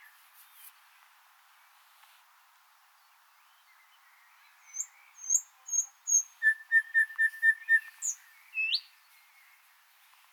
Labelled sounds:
Thrush Nightingale (Luscinia luscinia)
- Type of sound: song